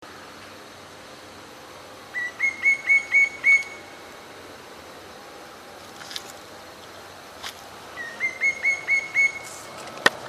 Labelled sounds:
Ringed Woodpecker (Celeus torquatus)
- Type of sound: song
- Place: Ribeirão Cascalheira, Mato Grosso, Brazil
- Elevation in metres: 336
- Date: 2011-06-16 7:00